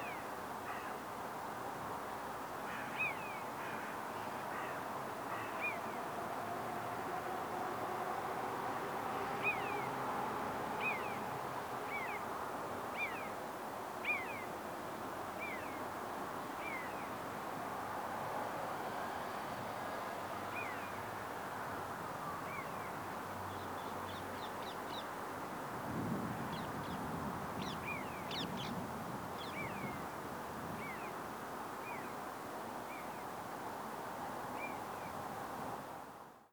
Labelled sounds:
Common Buzzard (Buteo buteo)
- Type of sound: flight call